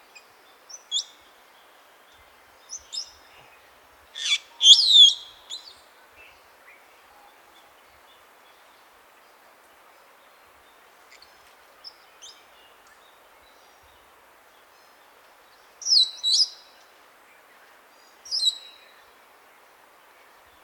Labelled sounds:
Yellow-fronted Parrot (Poicephalus flavifrons)
- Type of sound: call
- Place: Wondo Genet, Ethiopia
- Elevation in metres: 2100
- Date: 2011-01-31 06:59
- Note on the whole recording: calling close to the nest